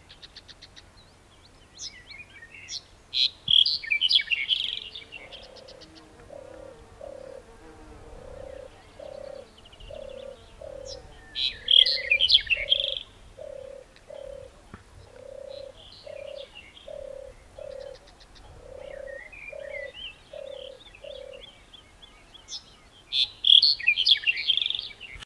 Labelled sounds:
Black-headed Bunting (Emberiza melanocephala)
- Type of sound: song